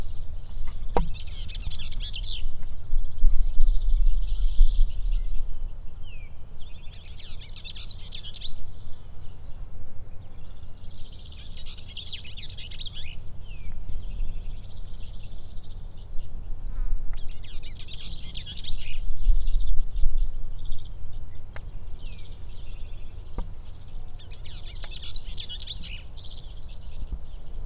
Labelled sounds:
Bell's Vireo (Vireo bellii)
- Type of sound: song
- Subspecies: bellii
- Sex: male
- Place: 4 (near Mansfield), Red River Parish, Louisiana. RRNWR, Cemetery general area, United States
- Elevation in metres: 50
- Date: 2013-07-13 08:25
- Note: Same as XC215876 , a moment later- better